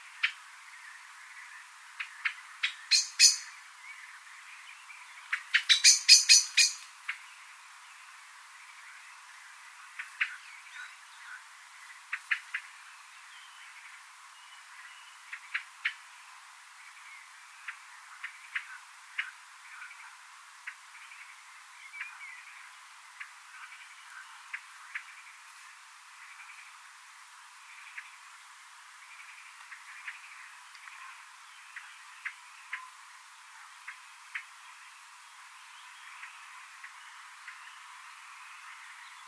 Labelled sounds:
Common Blackbird (Turdus merula)
- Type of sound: call